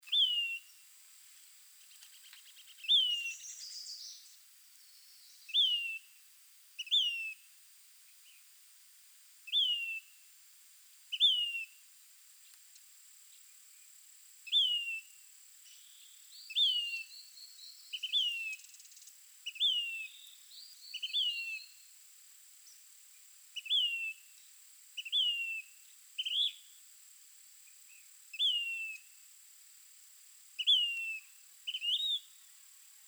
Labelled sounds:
Say's Phoebe (Sayornis saya)
- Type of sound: song
- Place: San Bernardino National Wildlife Refuge, Cochise County, Arizona, United States
- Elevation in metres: 1100
- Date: 2012-04-16 09:15